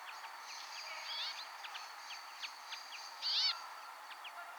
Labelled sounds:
Brambling (Fringilla montifringilla)
- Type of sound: nocturnal flight call
- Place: Osona (near Prats de Lluçanès), Barcelona, Catalunya, Spain
- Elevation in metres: 700
- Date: 2021-10-22 07:44